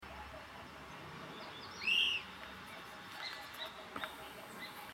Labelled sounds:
Yellow-bellied Elaenia (Elaenia flavogaster)
- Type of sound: call
- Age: adult
- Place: Fusagasugá, Cundinamarca, Barrio Manila, Colombia
- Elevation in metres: 1700
- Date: 2020-10-02 15:51